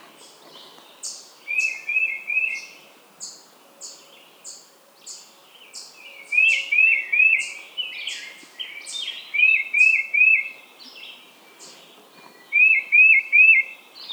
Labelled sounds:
Tufted Titmouse (Baeolophus bicolor)
- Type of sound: song